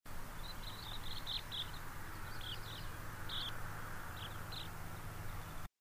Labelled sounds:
Least Sandpiper (Calidris minutilla)
- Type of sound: flight call
- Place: Mount Desert Island (near Southwest Harbor), Hancock County, Maine, United States
- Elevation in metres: 0
- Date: 2021-07-09 06:30